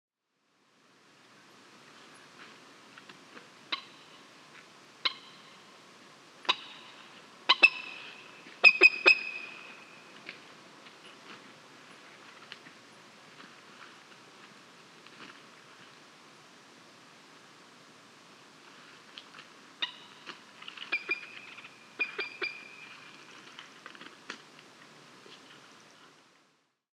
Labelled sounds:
Black-tailed Nativehen (Tribonyx ventralis)
- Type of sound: call
- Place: Mount Wood Homestead area, Sturt NP, New South Wales, Australia
- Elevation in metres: 130
- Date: 2020-08-28 04:30